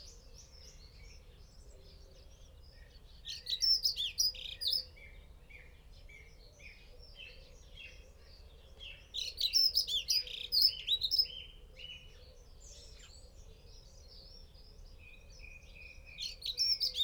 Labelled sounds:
Dunnock (Prunella modularis)